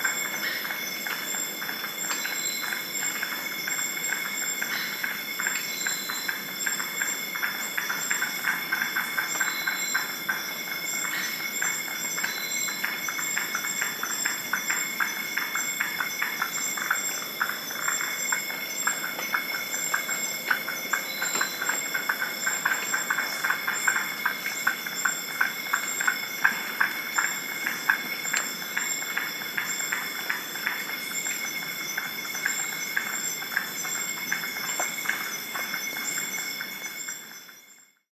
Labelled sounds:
Green-eyed treefrog (Ranoidea serrata)
- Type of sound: advertisement call